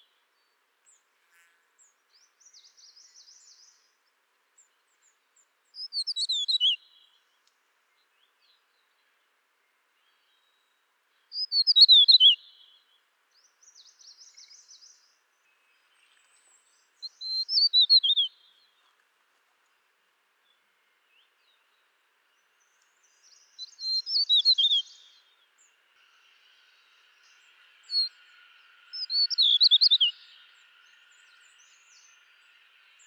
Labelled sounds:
Grey Bush Chat (Saxicola ferreus)